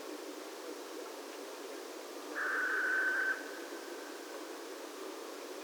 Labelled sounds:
Western Barn Owl (Tyto alba)
- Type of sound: call
- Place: Lumio, Haute-Corse, Corse, France
- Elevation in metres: 190
- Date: 2021-02-24 22:20